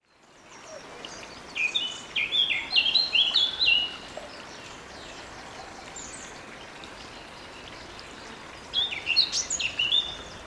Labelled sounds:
Eurasian Blackcap (Sylvia atricapilla)
- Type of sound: song
- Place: Ain Soltane, Ghardimaou, Gouvernorat de Jendouba, Tunisia
- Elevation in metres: 800
- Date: 2015-05-15 07:00